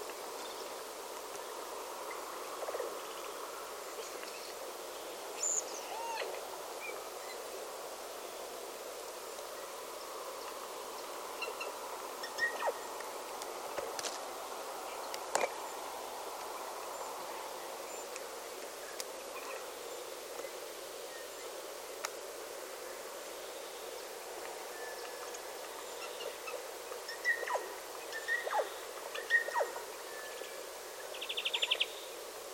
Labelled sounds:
Eurasian Jay (Garrulus glandarius)
- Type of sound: song